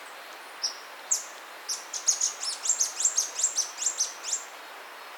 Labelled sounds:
Orange-crested Flycatcher (Myiophobus phoenicomitra)
- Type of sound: song
- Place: Zamora, Zamora, Provincia de Zamora Chinchipe, Ecuador
- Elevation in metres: 1300
- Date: 2019-11-14 00:00